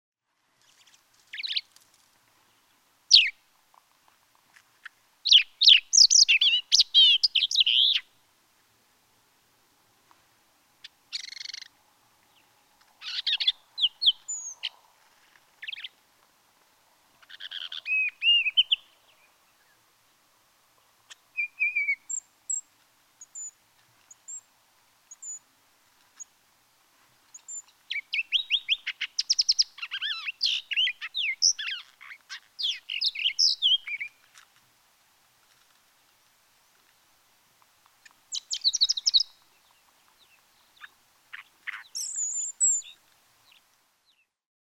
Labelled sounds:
Sabota Lark (Calendulauda sabota)
- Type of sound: song
- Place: Namibgrens guest farm, Namibia
- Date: 2016-11-05 18:00